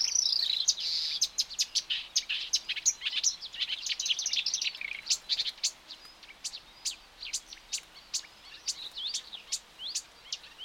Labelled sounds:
Marsh Warbler (Acrocephalus palustris)
- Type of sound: song